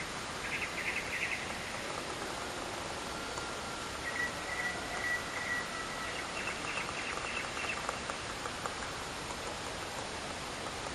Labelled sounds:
Thrush Nightingale (Luscinia luscinia)
- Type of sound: song